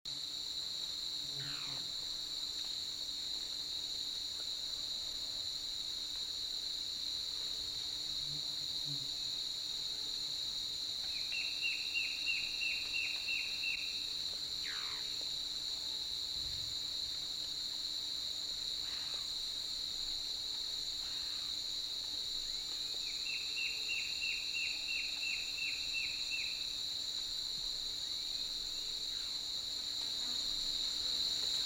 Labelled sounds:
Black-headed Antbird (Percnostola rufifrons)
- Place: PNN Chiribiquete, río Mesay Puerto abeja, Colombia
- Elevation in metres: 350
- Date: 1999-01-06